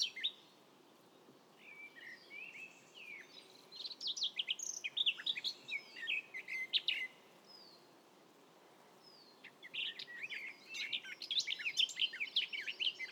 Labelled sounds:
Garden Warbler (Sylvia borin)